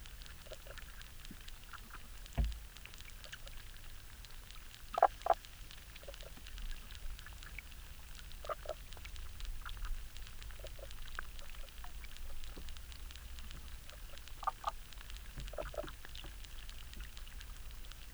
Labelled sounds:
Common Spadefoot (Pelobates fuscus)
- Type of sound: advertisement call